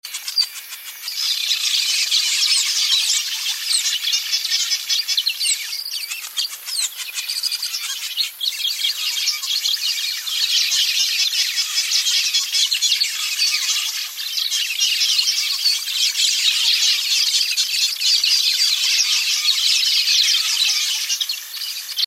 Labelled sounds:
Lesser Masked Weaver (Ploceus intermedius)
- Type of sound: call
- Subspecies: cabanisii
- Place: Mkuze Game Reserve, South Africa
- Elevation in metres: 200
- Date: 2010-01-03 16:47
- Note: A nesting colony